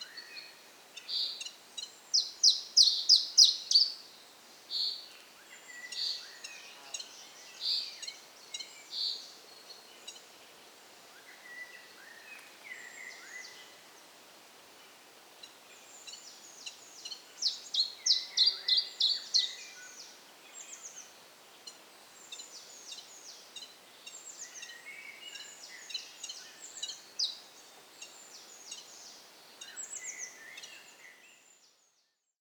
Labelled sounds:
Common Chiffchaff (Phylloscopus collybita)
- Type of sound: song